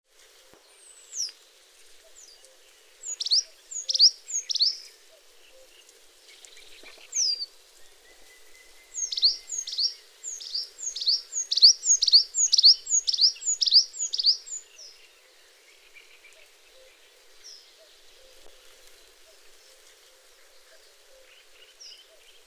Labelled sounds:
Bluethroat (Luscinia svecica)
- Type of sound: song
- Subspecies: svecica
- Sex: male
- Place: Volyns'ka oblast, Ukraine
- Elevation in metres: 170
- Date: 2019-04-28 06:00
- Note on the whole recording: Bluethroat using the mothiv of Azure Tit song